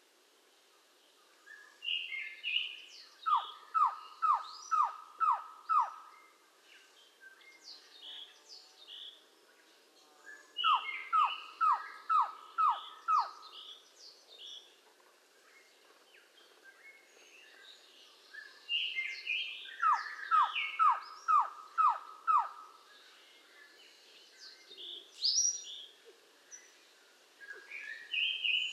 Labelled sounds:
Mountain Trogon (Trogon mexicanus)
- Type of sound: song